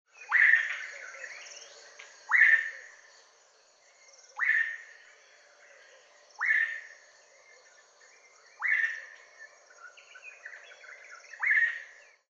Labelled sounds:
Yellow-crowned Gonolek (Laniarius barbarus)
- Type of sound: song
- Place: Kombo East, West Coast Region, Gambia
- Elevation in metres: 20
- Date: 2018-06-20 07:00